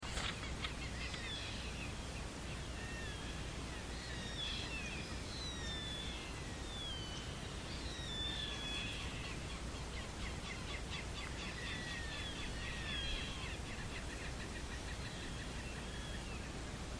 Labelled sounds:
Chimango Caracara (Milvago chimango)
- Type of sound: flight call
- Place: Banhado do Maçarico, Rio Grande, Rio Grande do Sul, Brazil
- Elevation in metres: 9
- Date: 2012-06-02 18:00